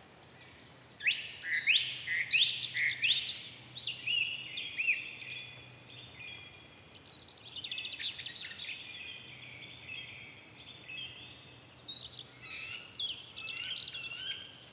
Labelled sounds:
Song Thrush (Turdus philomelos)
- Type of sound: song